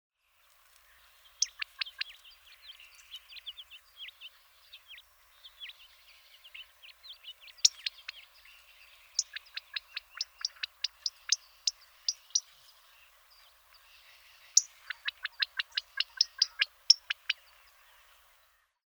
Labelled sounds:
California Quail (Callipepla californica)
- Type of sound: call
- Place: Otay Lakes, San Diego Co., California, United States
- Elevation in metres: 140
- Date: 2013-04-11 08:31